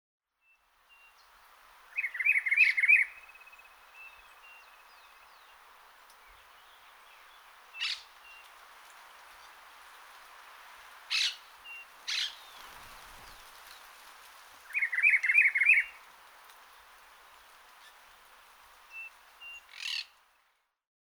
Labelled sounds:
Rufous-browed Peppershrike (Cyclarhis gujanensis)
- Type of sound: song
- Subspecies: ochrocephala
- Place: Florida Department, Uruguay
- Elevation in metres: 80
- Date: 2016-10-31 12:00
- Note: The bird was moving between various small woodland patches along the forest's edge and singing from within them. Quite windy conditions. Habitat: Espinilho parkland along gallery forest Editing: 0-1000 Hz was deamplified using a FFT filter and some popping sounds in the low frequencies were replaced, finally a 1.8 second fade in/out was added